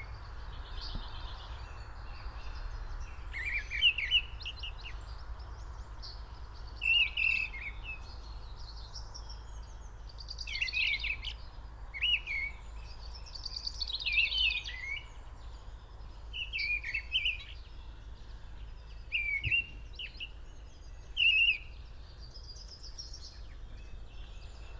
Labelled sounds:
Mistle Thrush (Turdus viscivorus)
- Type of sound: song